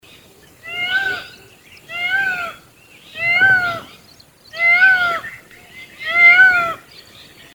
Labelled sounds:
Indian Peafowl (Pavo cristatus)
- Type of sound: call, song
- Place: Cotarli, Sanguem, South Goa, Goa, India
- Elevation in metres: 20
- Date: 2014-08-15 08:30